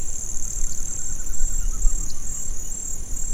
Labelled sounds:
Amazonian Antshrike (Thamnophilus amazonicus)
- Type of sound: song
- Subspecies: cinereiceps
- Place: Meta, Colombia
- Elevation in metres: 170
- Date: 2018-11-18 06:49